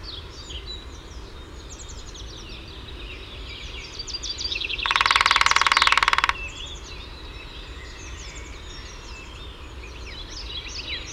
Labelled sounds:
Lesser Spotted Woodpecker (Dryobates minor)
- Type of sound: drumming